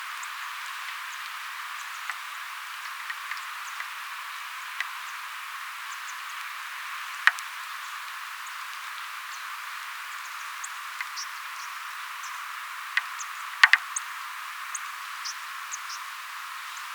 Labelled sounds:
Little Bunting (Emberiza pusilla)
- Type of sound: call
- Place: Baikal Ringing Station, Tankhoy, Irkutsk, Russian Federation
- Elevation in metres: 440
- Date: 2018-05-24 08:07